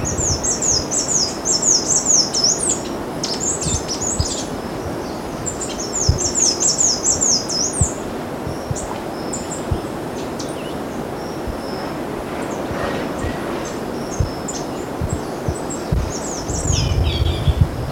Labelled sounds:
Capped Conebill (Conirostrum albifrons)
- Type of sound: song